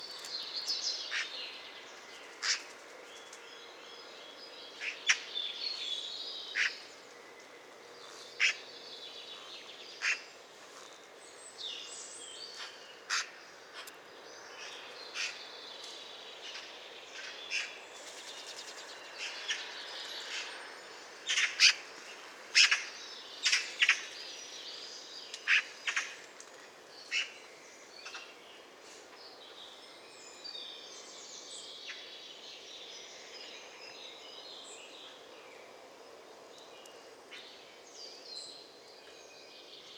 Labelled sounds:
Eurasian Magpie (Pica pica)
- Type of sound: alarm call, call, flight call
- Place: Ville-d'Avray, Hauts-de-Seine, Île-de-France, France
- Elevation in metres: 130
- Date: 2020-03-28 10:00